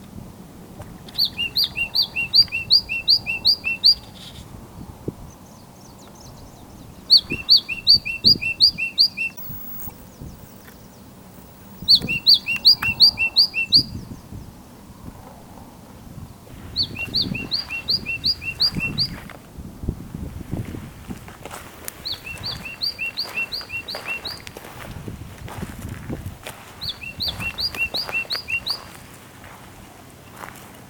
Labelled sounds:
Great Tit (Parus major)
- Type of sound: song